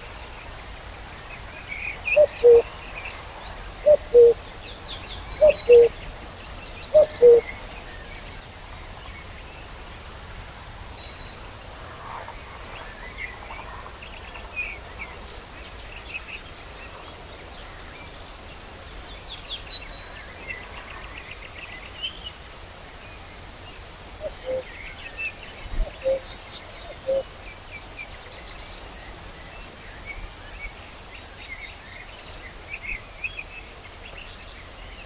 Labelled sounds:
Common Cuckoo (Cuculus canorus)